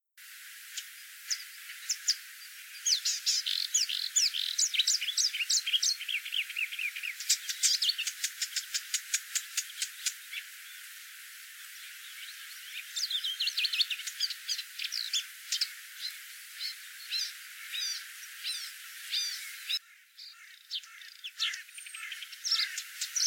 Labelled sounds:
Marsh Warbler (Acrocephalus palustris)
- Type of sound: song
- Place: Amsterdam, Amsterdam, Noord-Holland, Netherlands
- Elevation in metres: 0
- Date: 2012-05-21 13:00